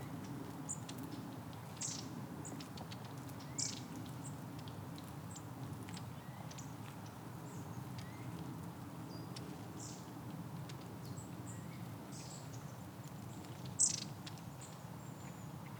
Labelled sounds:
Long-tailed Tit (Aegithalos caudatus)
- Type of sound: call